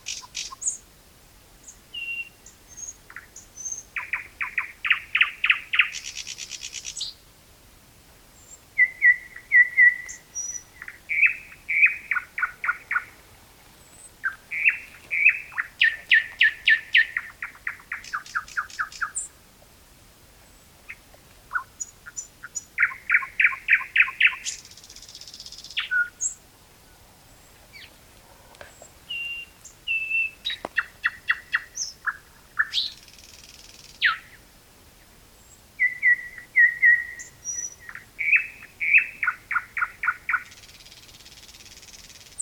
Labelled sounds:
Thrush Nightingale (Luscinia luscinia)
- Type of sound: song